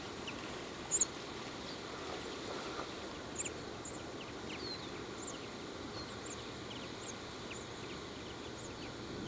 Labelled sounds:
Hawfinch (Coccothraustes coccothraustes)
- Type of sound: flight call
- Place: Carolles, Manche, Normandie, France
- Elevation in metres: 50
- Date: 2021-10-18 08:30